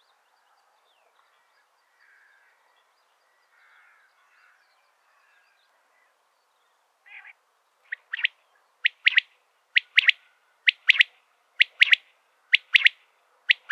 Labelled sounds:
Common Quail (Coturnix coturnix)
- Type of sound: song